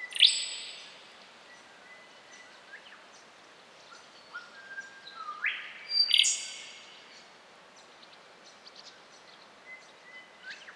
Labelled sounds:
Rufous Songlark (Cincloramphus mathewsi)